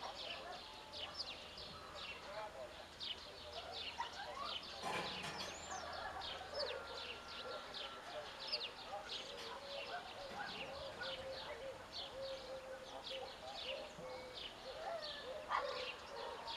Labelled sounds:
Eurasian Tree Sparrow (Passer montanus)